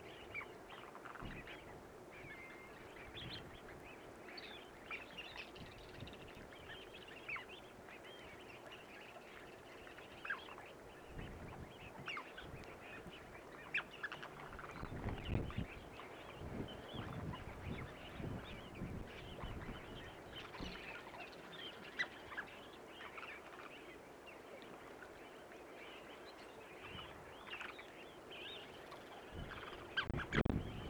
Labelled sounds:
Dunlin (Calidris alpina)